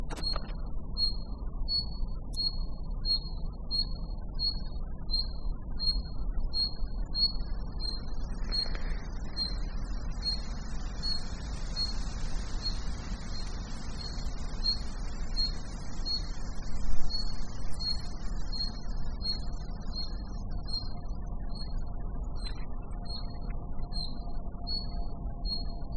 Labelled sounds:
Thrush Nightingale (Luscinia luscinia)
- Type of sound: alarm call
- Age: adult
- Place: Orekhovo-Borisovo Yuzhnoye (near Moskva), Moskva, Moscow, Russian Federation
- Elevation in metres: 150
- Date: 2020-07-06 12:30